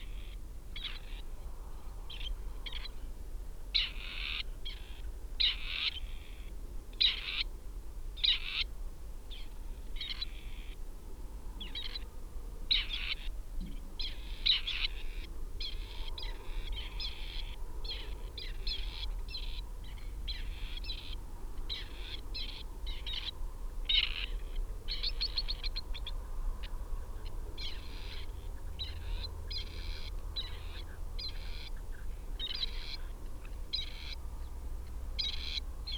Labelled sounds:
Grey Partridge (Perdix perdix)